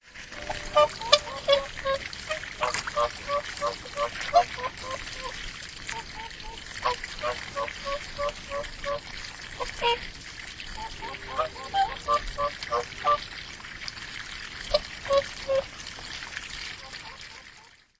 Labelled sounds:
Whooper Swan (Cygnus cygnus)
- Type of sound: call
- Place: Lake Kussharo, Teshikaga, Hokkaido Prefecture, Japan
- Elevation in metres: 130
- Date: 2013-03-19 15:30